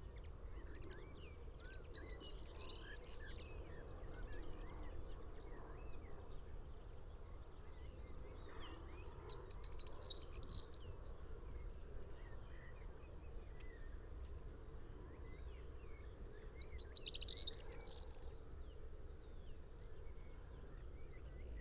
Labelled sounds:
Corn Bunting (Emberiza calandra)
- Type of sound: song